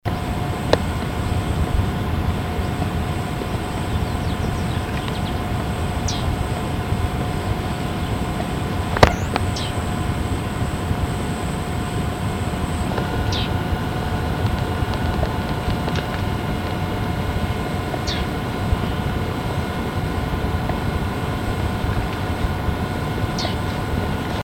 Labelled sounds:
Masked Yellowthroat (Geothlypis aequinoctialis)
- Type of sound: call
- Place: Rio Claro, Doradal, Antioquia, Colombia
- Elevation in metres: 1500
- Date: 2009-07-16 09:00